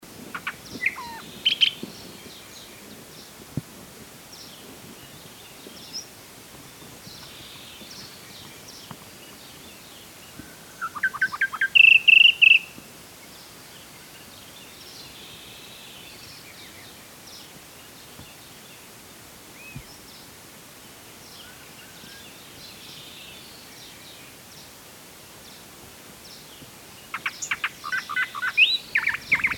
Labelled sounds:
Patagonian Mockingbird (Mimus patagonicus)
- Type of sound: song
- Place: Salta: El Churcal, Tin Tin, PN Cardones, Argentina
- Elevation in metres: 2855
- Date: 2019-11-18 07:00